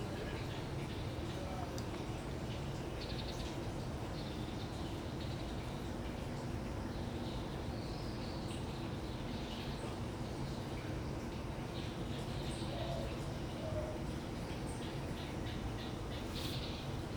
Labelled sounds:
Antillean Nighthawk (Chordeiles gundlachii)
- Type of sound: call